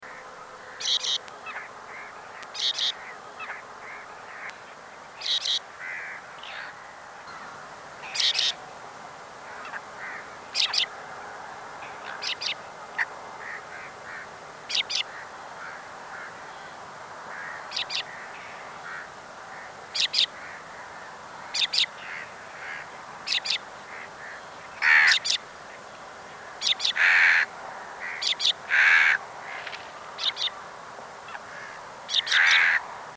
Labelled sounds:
Great Grey Shrike (Lanius excubitor)
- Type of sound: call
- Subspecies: lahtora
- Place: Joharbeeri carcus dumping site, Bikaner, Rajasthan, India
- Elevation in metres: 220
- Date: 2016-01-16 09:16